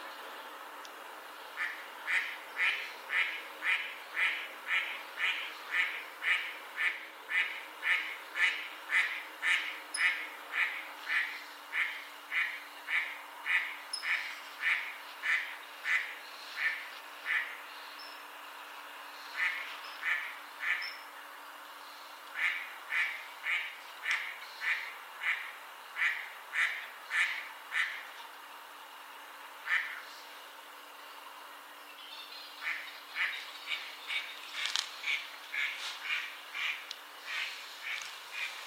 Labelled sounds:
Mallard (Anas platyrhynchos)
- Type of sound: call
- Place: Arrondissement Ieper (near Wervik), West-Vlaanderen, Vlaams Gewest, Belgium
- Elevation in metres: 10
- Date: 2021-02-05 10:00